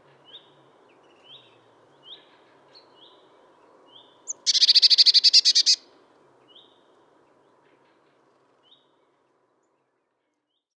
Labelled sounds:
Eurasian Blue Tit (Cyanistes caeruleus)
- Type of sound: alarm call